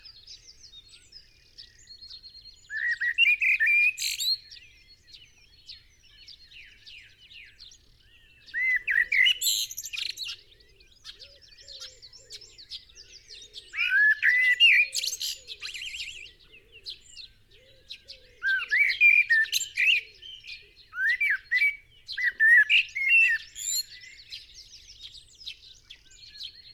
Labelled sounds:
Common Blackbird (Turdus merula)
- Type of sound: song
- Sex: male
- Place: Ryedale District (near Helperthorpe), North Yorkshire, England, United Kingdom
- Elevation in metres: 80
- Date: 2013-05-28 04:28
- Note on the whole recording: Blackbird song soundscape ... not filtered ... parabolic